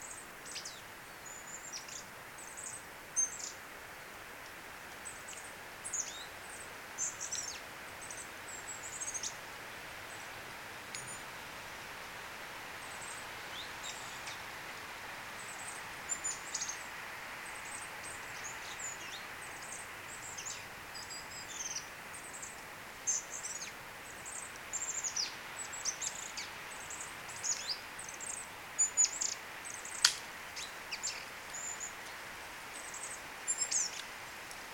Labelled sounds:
Goldcrest (Regulus regulus)